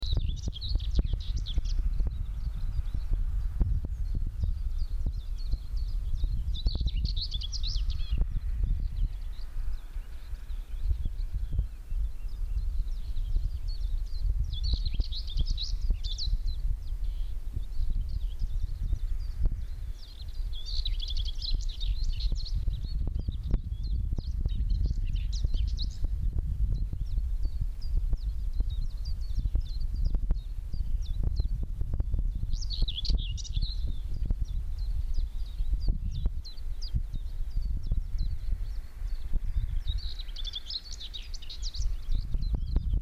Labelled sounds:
Common Whitethroat (Curruca communis)
- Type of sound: song
- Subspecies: communis
- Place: Parentis-en-Born, Landes forest, Aquitaine, France
- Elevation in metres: 40
- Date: 2014-04-22 10:00
- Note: Bird singing from top of small pine, with probably a second bird in the surrounding. Plantation of small pine trees (Pinus maritimus) and gorses near cultivated fields